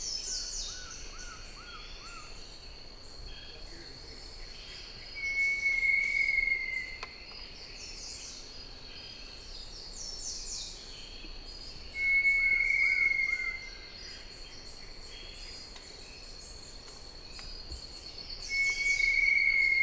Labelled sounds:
Little Tinamou (Crypturellus soui)
- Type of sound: song